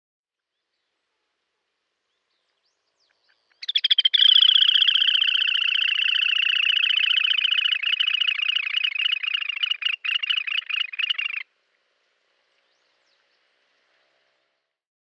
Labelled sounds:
Russet-crowned Crake (Rufirallus viridis)
- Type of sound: song
- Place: Colakreek, Para, Suriname
- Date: 2014-03-22 11:45